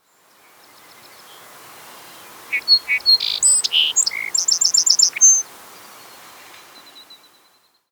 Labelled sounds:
Song Sparrow (Melospiza melodia)
- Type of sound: song
- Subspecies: melodia
- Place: Nelson Lake Marsh Reserve, Kane County, Illinois, United States
- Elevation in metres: 220
- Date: 2017-06-13 12:15